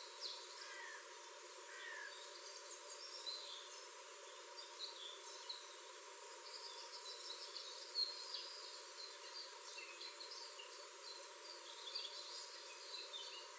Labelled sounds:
Eurasian Blackcap (Sylvia atricapilla)
- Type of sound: song